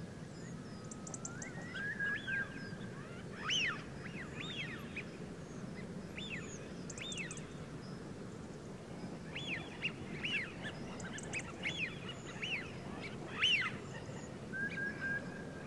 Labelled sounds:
Redwing (Turdus iliacus)
- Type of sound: nocturnal flight call